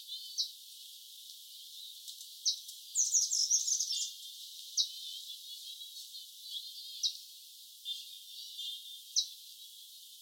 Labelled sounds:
Rusty Flowerpiercer (Diglossa sittoides)
- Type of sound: call